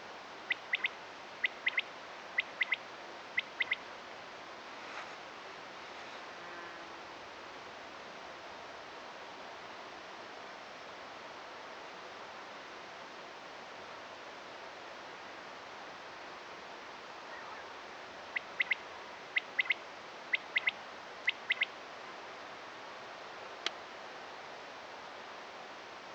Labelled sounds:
Common Quail (Coturnix coturnix)
- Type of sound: song